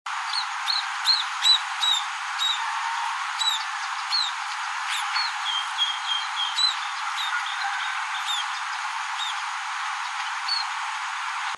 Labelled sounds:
Scaly-breasted Munia (Lonchura punctulata)
- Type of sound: call
- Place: Lampang, Mueang Lampang District, Lampang, Thailand
- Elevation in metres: 240
- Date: 2017-08-06 07:00